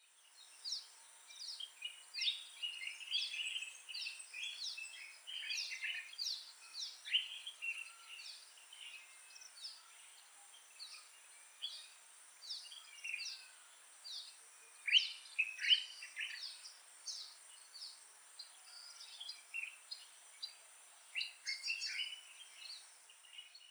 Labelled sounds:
Lesser Striped Swallow (Cecropis abyssinica)
- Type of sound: call
- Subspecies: puella
- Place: II Plateaux, Abidjan, Ivory Coast
- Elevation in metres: 80
- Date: 2017-04-08 17:45
- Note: A small group calling in flight